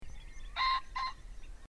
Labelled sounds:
Common Pheasant (Phasianus colchicus)
- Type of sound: call
- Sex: male
- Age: adult
- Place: Walls, Shetland Islands, Scotland, United Kingdom
- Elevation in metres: 40
- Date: 2022-06-09 07:00
- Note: Crowing call from male at edge of marshy area. This species is becoming established in parts of Shetland, unfortunately